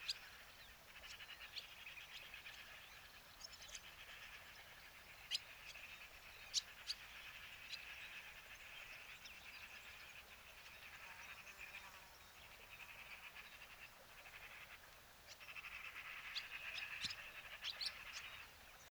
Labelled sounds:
Barn Swallow (Hirundo rustica)
- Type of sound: flight call